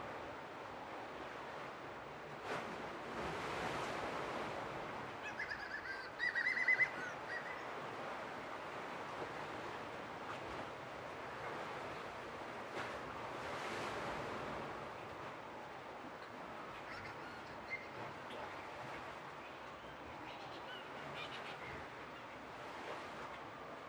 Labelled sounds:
Barolo Shearwater (Puffinus baroli)
- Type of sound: song
- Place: Playa Santiago, Santa Cruz de Tenerife, Canary Islands, Spain
- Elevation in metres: 0
- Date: 2023-01-30 05:00